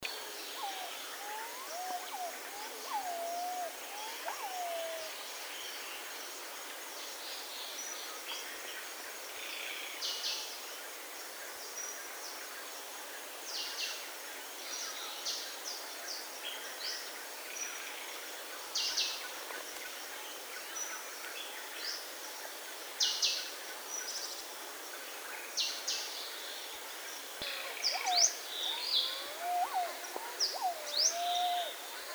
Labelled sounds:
Thick-billed Green Pigeon (Treron curvirostra)
- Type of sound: song
- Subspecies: nipalensis
- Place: Cát Tiên National Park, Tân Phú, Dong Nai, Vietnam
- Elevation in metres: 140
- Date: 2014-03-14 07:41